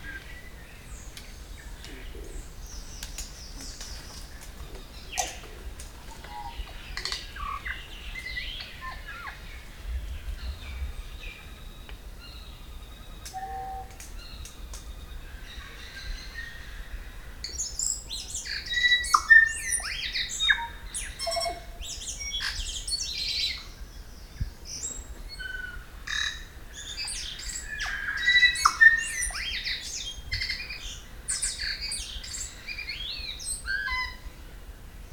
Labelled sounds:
Tui (Prosthemadera novaeseelandiae)
- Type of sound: song